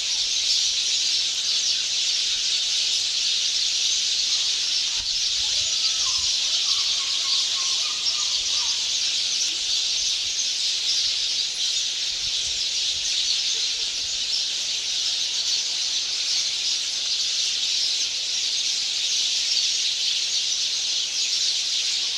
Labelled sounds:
House Sparrow (Passer domesticus)
- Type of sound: call